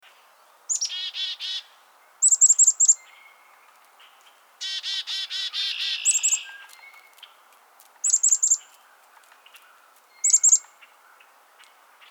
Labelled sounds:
Black-capped Chickadee (Poecile atricapillus)
- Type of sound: call
- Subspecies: atricapillus
- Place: Cobb Lake area, Norvell Township, Jackson County, Michigan, United States
- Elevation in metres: 300
- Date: 2016-09-27 09:09